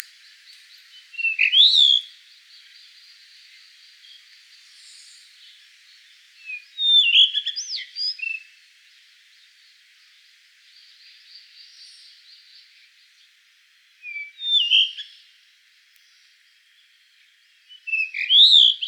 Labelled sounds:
Blue Rock Thrush (Monticola solitarius)
- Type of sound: song
- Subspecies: philippensis
- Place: Tokashiki-son, Shimajiri-gun, Okinawa, Japan
- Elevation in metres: 20
- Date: 2019-05-10 13:07